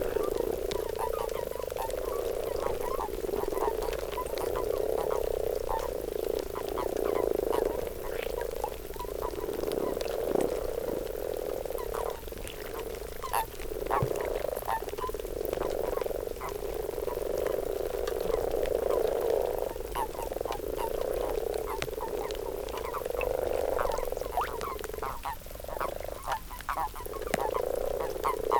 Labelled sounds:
Common Frog (Rana temporaria)
- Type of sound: advertisement call